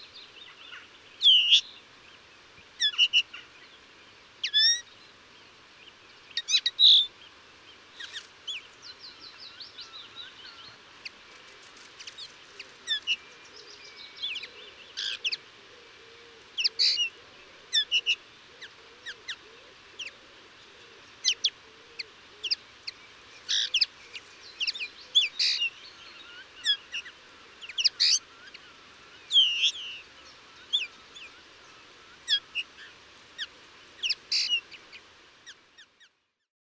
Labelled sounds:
Common Linnet (Linaria cannabina)
- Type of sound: call